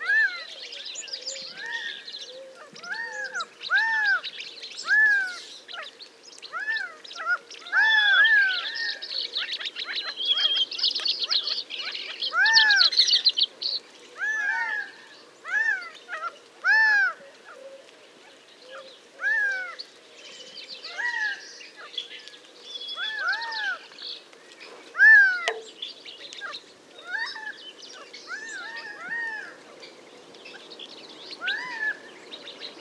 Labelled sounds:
Gambel's Quail (Callipepla gambelii)